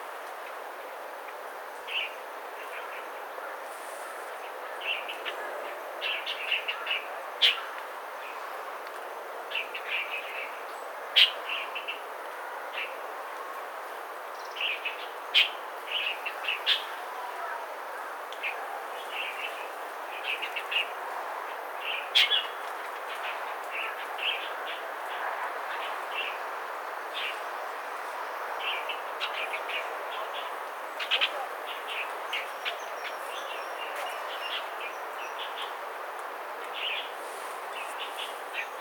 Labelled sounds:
Light-vented Bulbul (Pycnonotus sinensis)